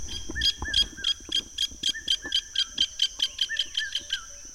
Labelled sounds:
Nubian Woodpecker (Campethera nubica)
- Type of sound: call
- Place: Nyabushozi (near Village), Kiruhura, Western Region, Uganda
- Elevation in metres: 1300
- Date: 2005-11-17 10:30